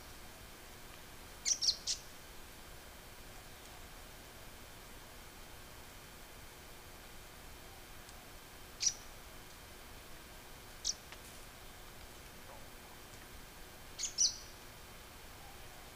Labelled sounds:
Grey-breasted Prinia (Prinia hodgsonii)
- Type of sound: call